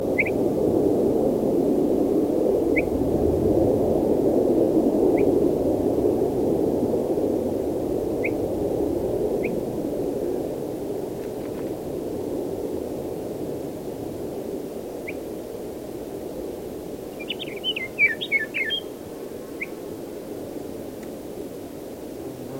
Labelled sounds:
Scott's Oriole (Icterus parisorum)
- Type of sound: call, song
- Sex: male
- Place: Santa Rosa Mountain Road, Riverside County, California, United States
- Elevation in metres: 1600
- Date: 2015-05-03 13:35
- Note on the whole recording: Recorded in dry montane chaparral. Equipment: Olympus LS-10, Telinga 22 inch dish, and a Sennheiser ME62 microphone. Modifications to the file: cropped